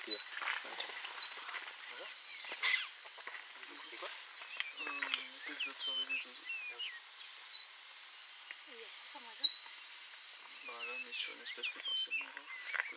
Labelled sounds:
Common Redstart (Phoenicurus phoenicurus)
- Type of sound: call, eastern type
- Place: Rogliano, Haute-Corse, Corse, France
- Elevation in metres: 0
- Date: 2019-04-12 07:00